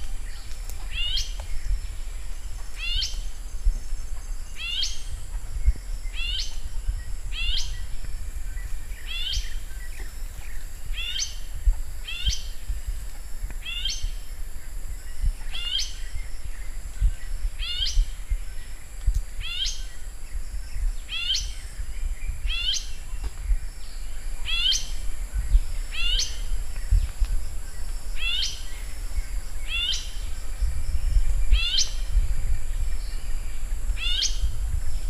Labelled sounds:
Olive Bulbul (Iole viridescens)
- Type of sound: call